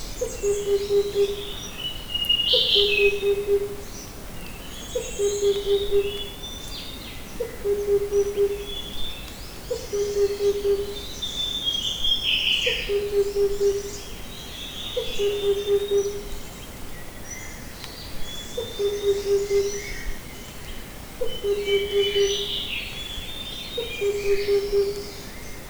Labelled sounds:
Himalayan Cuckoo (Cuculus saturatus)
- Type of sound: song
- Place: Kalimpong (near Kolbong Forest), Jalpaiguri Division, West Bengal, India
- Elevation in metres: 2100
- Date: 2011-05-12
- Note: Recording mildly amplified in Audacity. Multiple background species. Bird unseen; presumed overhead in forest canopy. Location approximate: notes indicate Lava, general area